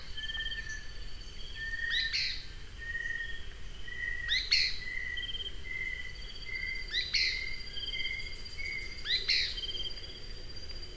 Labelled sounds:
Little Tinamou (Crypturellus soui)
- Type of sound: song
- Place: Palmichal area, Carabobo, Venezuela
- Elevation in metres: 600
- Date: 2003-07-22 18:30
- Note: ID certainty 100%. (Archiv. tape 171 side A track 44 seq. C)